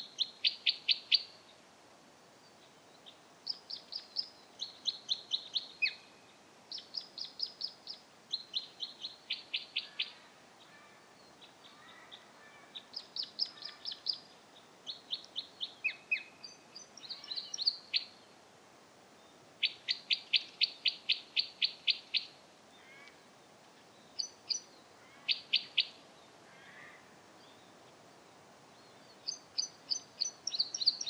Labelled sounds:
Red Crossbill (Loxia curvirostra)